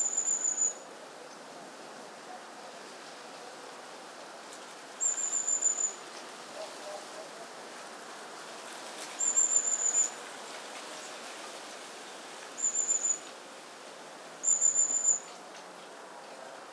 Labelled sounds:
Long-tailed Tit (Aegithalos caudatus)
- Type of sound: call